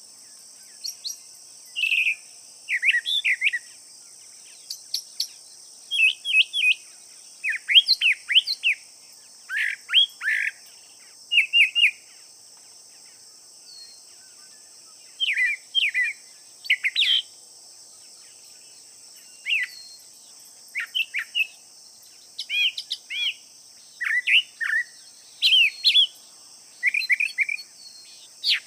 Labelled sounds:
Brown Thrasher (Toxostoma rufum)
- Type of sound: song